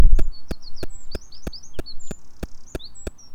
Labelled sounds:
Eurasian Wren (Troglodytes troglodytes)
- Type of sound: song
- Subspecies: troglodytes
- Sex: male
- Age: adult
- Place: Sully, Vale of Glamorgan, Wales, United Kingdom
- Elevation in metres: 0
- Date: 2017-06-29 12:30